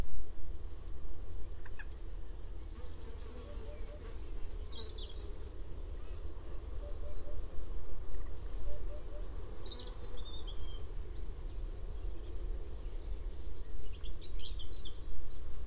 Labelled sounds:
Eurasian Hoopoe (Upupa epops)
- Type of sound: song
- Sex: male
- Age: adult
- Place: Coddstown, Wexford, County Wexford, Ireland
- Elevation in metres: 20
- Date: 2023-04-22 19:30
- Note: Four poor notes